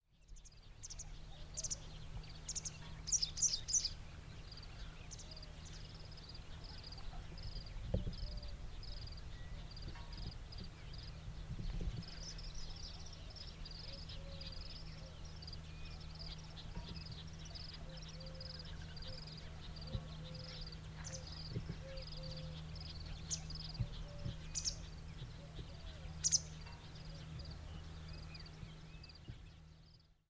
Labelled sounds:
White Wagtail (Motacilla alba)
- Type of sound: call, flight call
- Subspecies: alba
- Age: adult
- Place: Al Qudra Lake, United Arab Emirates
- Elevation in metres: 70
- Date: 2019-11-01 11:30
- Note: Single bird calling intermittently from wet soil on edge of field. Exact location has been shifted somewhat as the site involved is rather sensitive